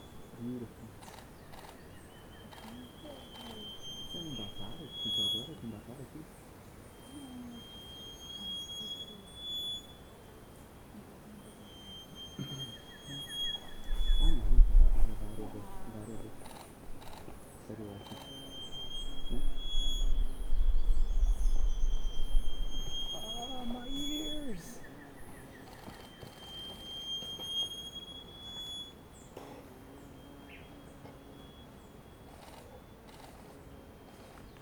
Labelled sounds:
Black-and-gold Cotinga (Lipaugus ater)
- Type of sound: song